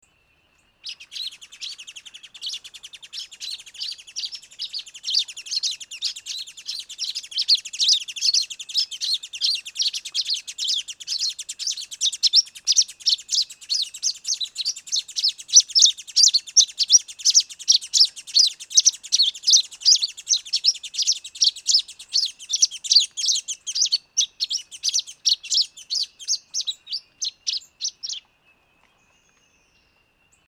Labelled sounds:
Santa Marta Warbler (Myiothlypis basilica)
- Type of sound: song
- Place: San Lorenzo Ridge, Santa Marta Mountains, Colombia
- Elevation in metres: 2600
- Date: 2014-01-24 06:45
- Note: response to playback; song from a pair of birds perched at eye-level in dense Chusquea bamboo in somewhat stunted ridge-top forest. The female presumably is giving the chattering sounds while the male is giving the warbled song